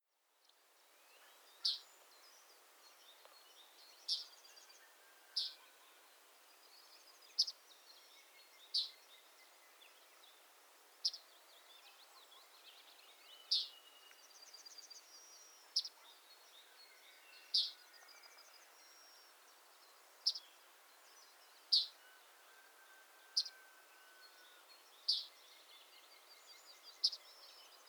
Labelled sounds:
Yellowhammer (Emberiza citrinella)
- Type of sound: call, song
- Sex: male
- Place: Tychy, Mikołów County, śląskie, Poland
- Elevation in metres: 300
- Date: 2020-04-28 18:15
- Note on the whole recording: A meadow near to the forest, high pass filter 2000 Hz 6 dB, ZOOM H1n